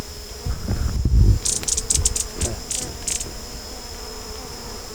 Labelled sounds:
Violet-headed Hummingbird (Klais guimeti)
- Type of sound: flight call
- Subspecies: guimeti
- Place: Plataforma, San Martin, Peru
- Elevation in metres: 1600
- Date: 2022-11-08 15:00